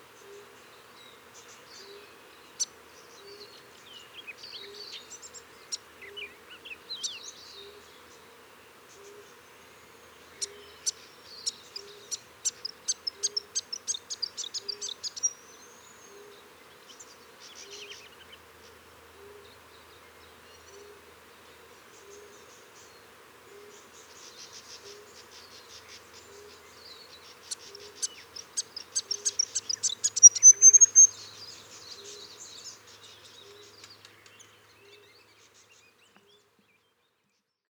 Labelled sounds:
Grey Fantail (Rhipidura albiscapa)
- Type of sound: song